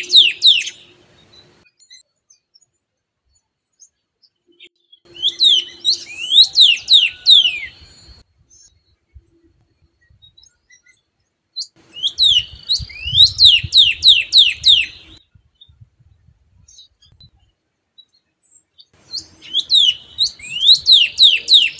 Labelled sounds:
Vermilion Cardinal (Cardinalis phoeniceus)
- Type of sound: aberrant